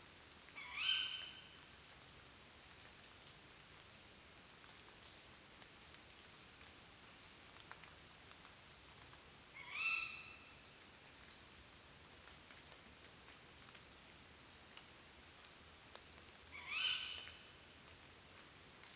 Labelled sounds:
Tawny Owl (Strix aluco)
- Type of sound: call